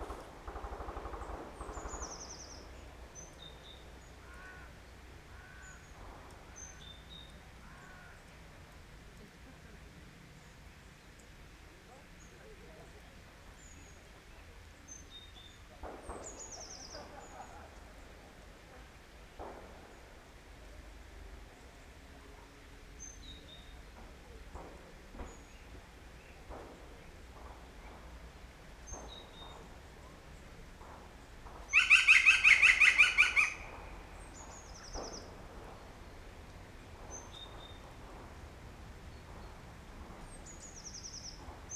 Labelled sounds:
European Green Woodpecker (Picus viridis)
- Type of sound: song